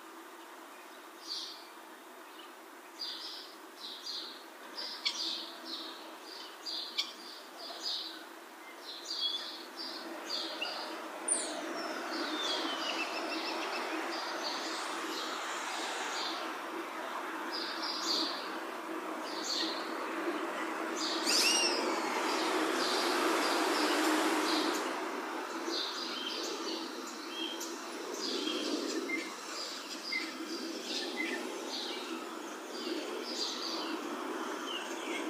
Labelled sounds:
Common Blackbird (Turdus merula)
- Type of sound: call